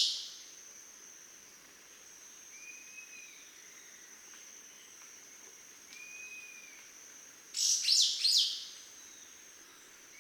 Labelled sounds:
Yellow-green Grosbeak (Caryothraustes canadensis)